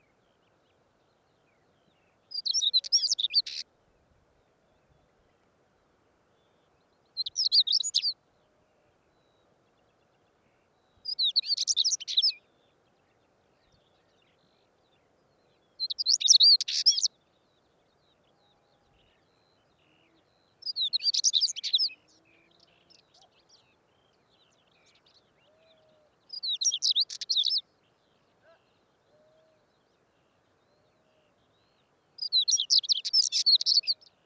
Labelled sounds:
Siberian Stonechat (Saxicola maurus)
- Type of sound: song